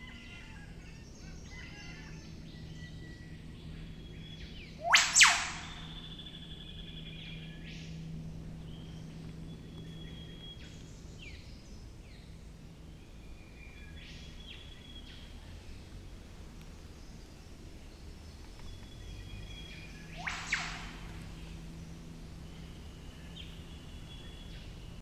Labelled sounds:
Eastern Whipbird (Psophodes olivaceus)
- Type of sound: call